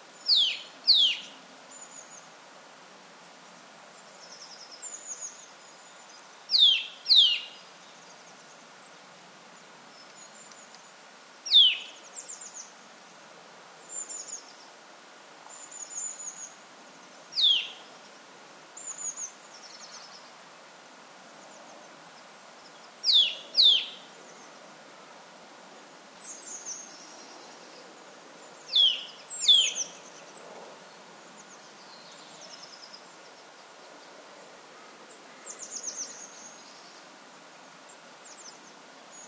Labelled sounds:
Eurasian Nuthatch (Sitta europaea)